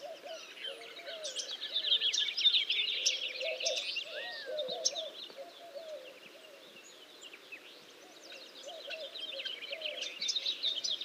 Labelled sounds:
White-winged Dove (Zenaida asiatica)
- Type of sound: song